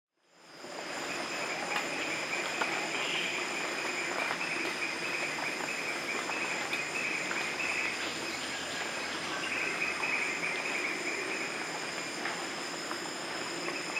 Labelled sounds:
Northern Golden Bulbul (Hypsipetes longirostris)
- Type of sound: song
- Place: Weda, Central Halmahera, North Maluku, Indonesia
- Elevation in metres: 80
- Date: 2019-09-01 08:00